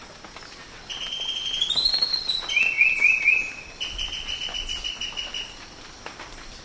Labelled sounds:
Scale-crested Pygmy Tyrant (Lophotriccus pileatus)
- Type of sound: song
- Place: Otanche, Boyacá, Otanche, La Ye, Serranía de las Quinchas, Colombia
- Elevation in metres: 1450
- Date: 2006-01-07 11:45